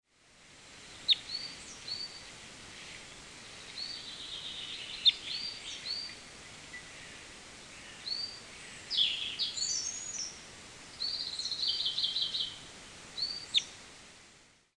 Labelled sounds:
Red Crossbill (Loxia curvirostra)
- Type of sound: flight call
- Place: Örskär, Uppland, Sweden
- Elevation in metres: 50
- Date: 2012-06-16 07:25